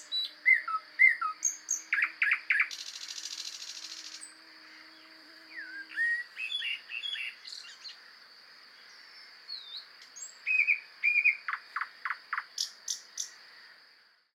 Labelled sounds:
Thrush Nightingale (Luscinia luscinia)
- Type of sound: song